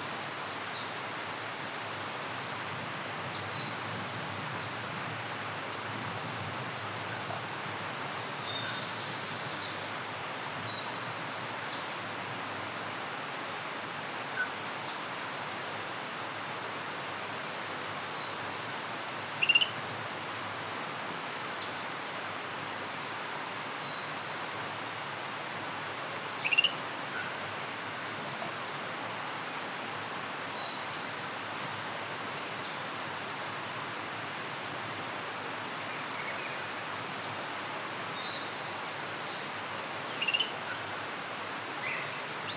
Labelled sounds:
Drab-breasted Bamboo Tyrant (Hemitriccus diops)
- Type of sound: song